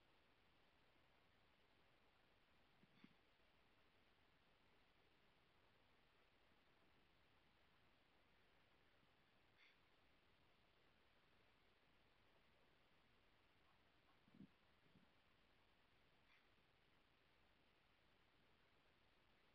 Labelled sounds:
Eurasian Eagle-Owl (Bubo bubo)
- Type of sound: begging call, bill clacking
- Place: Vega Media (near Ulea), Murcia, Región de Murcia, Spain
- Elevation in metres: 160
- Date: 2010-04-23 23:00
- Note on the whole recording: This sound was recorded very closed to the nest. That's placed in a natural wall made by a small seasonal river (rambla). Chicks are outside and they are exploring around the nest. They are probably no more than one month old. All is dark but i can see this sound ( bill clacking ) is made just when adults come with food for the chicks